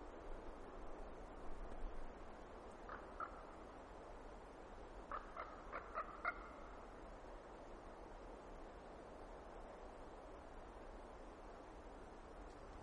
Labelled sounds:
Northern Raven (Corvus corax)
- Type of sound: call